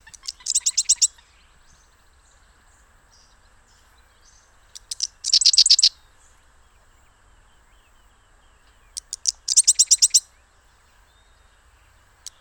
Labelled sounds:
Grass Wren (Cistothorus platensis)
- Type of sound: song
- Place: Mx, Distrito Federal, Xochimilco, Mexico
- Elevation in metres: 2200
- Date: 2018-07-01 11:00